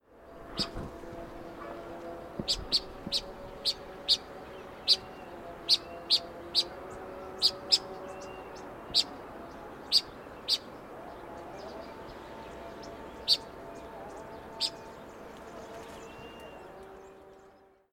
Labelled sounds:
Speckled Mousebird (Colius striatus)
- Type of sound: call
- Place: Lake Cheleleka, Ethiopia
- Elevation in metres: 1900
- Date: 2019-03-30 07:00
- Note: Chattering calls from bird in small orchard